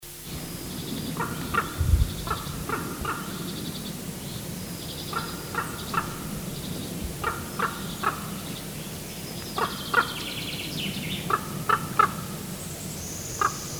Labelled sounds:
Northern Raven (Corvus corax)
- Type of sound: call
- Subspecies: corax
- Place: Hallands Väderö, Sweden
- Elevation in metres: 10
- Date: 2011-05-02